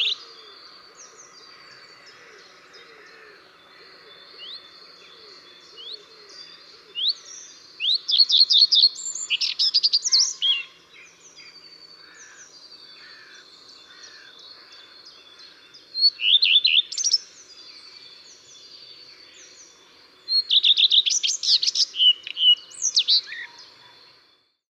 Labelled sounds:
Common Redstart (Phoenicurus phoenicurus)